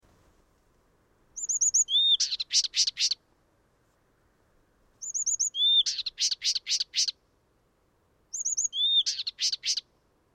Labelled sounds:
Blyth's Reed Warbler (Acrocephalus dumetorum)
- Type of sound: song
- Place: Holtekilen, Norway
- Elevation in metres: 15
- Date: 2011-06-20 23:48